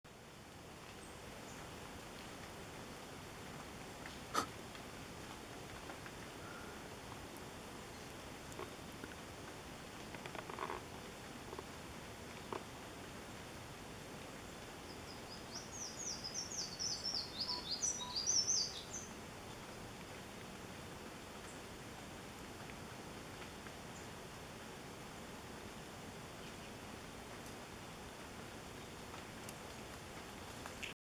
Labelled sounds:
Golden-fronted Whitestart (Myioborus ornatus)
- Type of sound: song
- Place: DMI Arrayanal (Sector la Linda) Mistrato, Risaralda, Colombia
- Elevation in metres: 2300
- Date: 2013-08-18 12:00